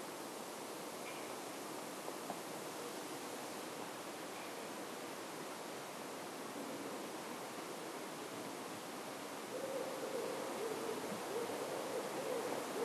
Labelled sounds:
Common Wood Pigeon (Columba palumbus)
- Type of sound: song